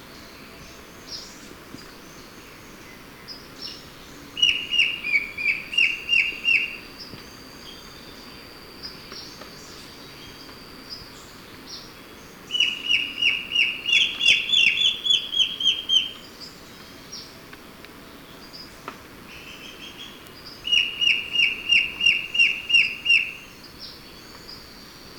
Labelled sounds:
Zeledon's Antbird (Percnostola zeledoni)
- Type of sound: song